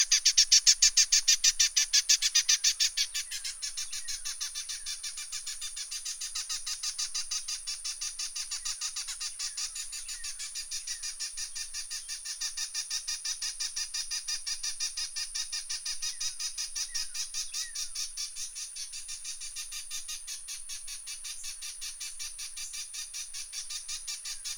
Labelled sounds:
White-eyed Vireo (Vireo griseus)
- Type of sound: scolding
- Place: Welder Wildlife Refuge, San Patricio County, Texas, United States
- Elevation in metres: 12
- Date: 2008-05-28 18:57